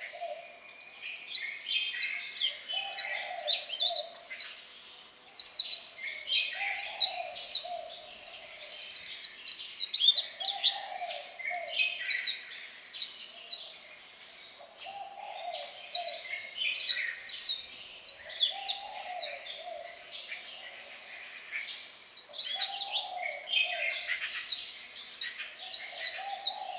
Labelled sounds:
Swinhoe's White-eye (Zosterops simplex)